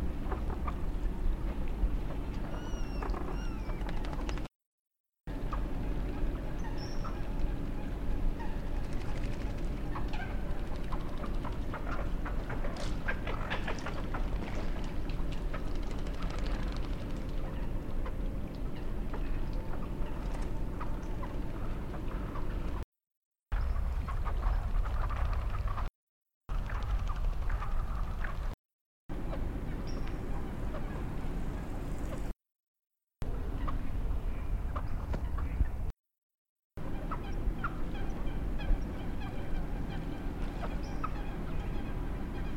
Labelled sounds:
Tufted Duck (Aythya fuligula)
- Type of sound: call